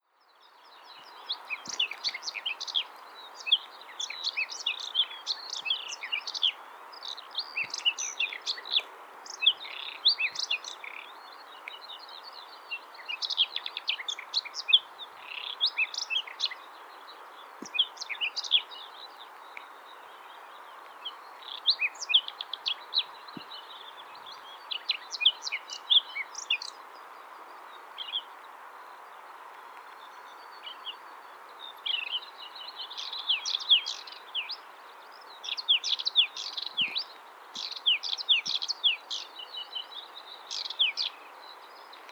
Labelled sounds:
Whinchat (Saxicola rubetra)
- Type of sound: song
- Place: Ekmans, Umeå, Västerbottens län, Sweden
- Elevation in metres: 10
- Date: 2016-05-15 07:00